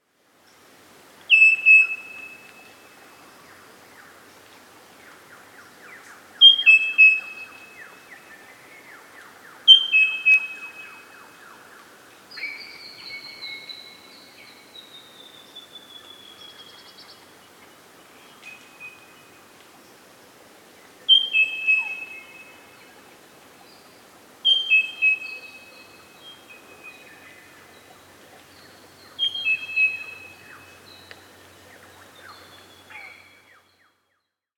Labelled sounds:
Crimson Rosella (Platycercus elegans)
- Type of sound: song
- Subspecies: elegans
- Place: Blue Mountains National Park South, New South Wales, Australia
- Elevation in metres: 600
- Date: 2015-05-17 08:30